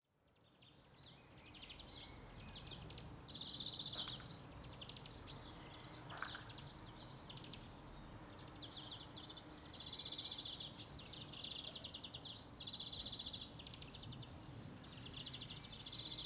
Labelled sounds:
European Greenfinch (Chloris chloris)
- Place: Arrondissement de Torcy (near Tournan-en-Brie), Seine-et-Marne, Île-de-France, France
- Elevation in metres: 110
- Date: 2021-03-20 17:00